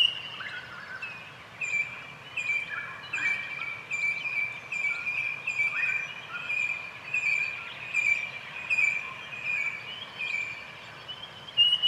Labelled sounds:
Noisy Miner (Manorina melanocephala)
- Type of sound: dawn song